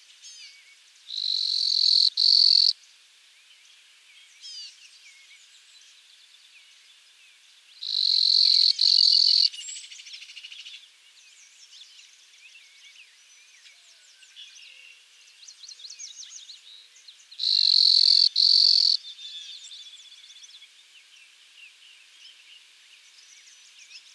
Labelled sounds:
Clay-colored Sparrow (Spizella pallida)
- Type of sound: song